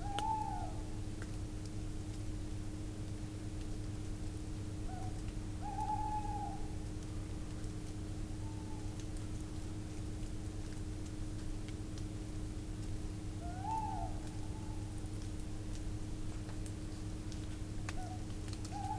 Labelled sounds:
Tawny Owl (Strix aluco)
- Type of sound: call